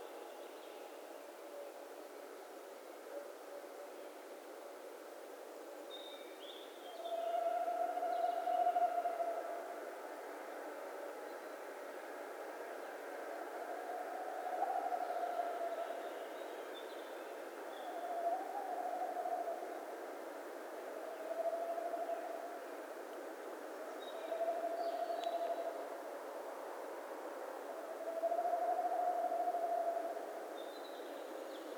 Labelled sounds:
Tawny Owl (Strix aluco)
- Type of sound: song